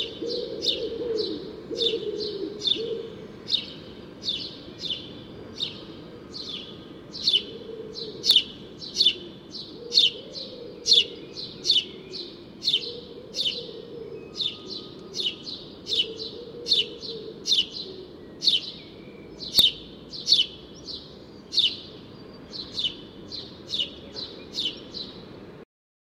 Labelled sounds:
House Sparrow (Passer domesticus)
- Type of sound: call